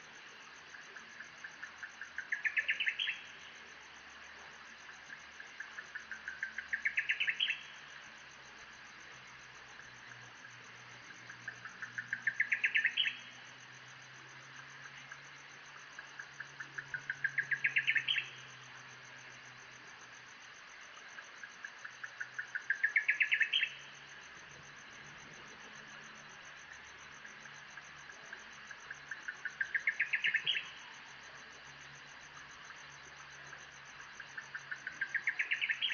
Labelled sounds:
Buff-collared Nightjar (Antrostomus ridgwayi)
- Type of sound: song
- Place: canyon del sabino Santa María Tecomavaca, Santa María Tecomavaca, Oaxaca, Mexico
- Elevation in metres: 650
- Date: 2017-08-26 06:30